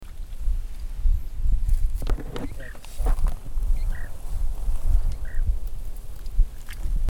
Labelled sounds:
Dot-winged Crake (Laterallus spiloptera)
- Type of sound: song
- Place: Rio Luján (Reserva Otamendi), Campana, Prov. Buenos Aires, Argentina
- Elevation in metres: 18
- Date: 2010-10-10 13:41